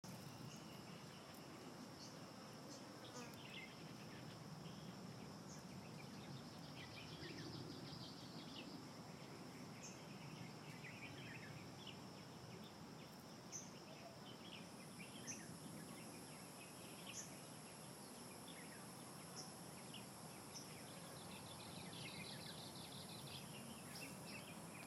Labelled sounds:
Arctic Warbler (Phylloscopus borealis)
- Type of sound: call, song
- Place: Hong Kong, Yuen Long District, New Territories, China
- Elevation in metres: 0
- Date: 2018-05-06 13:00